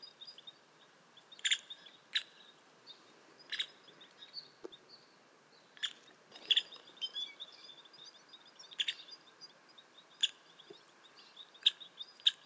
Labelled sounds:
Nuttall's Woodpecker (Dryobates nuttallii)
- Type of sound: call